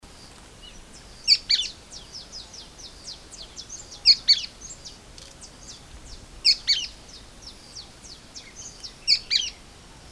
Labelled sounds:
Sooty-fronted Spinetail (Synallaxis frontalis)
- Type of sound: song
- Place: São José da Barra, MG, Brazil
- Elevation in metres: 920